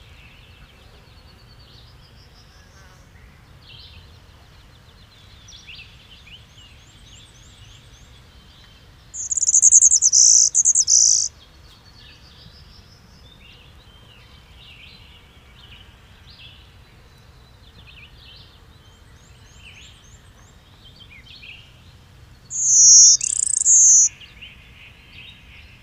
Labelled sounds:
Golden-winged Warbler (Vermivora chrysoptera)
- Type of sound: song